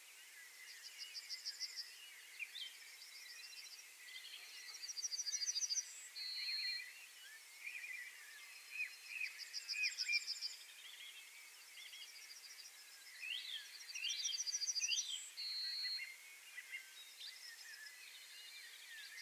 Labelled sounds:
Yellowhammer (Emberiza citrinella)
- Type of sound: song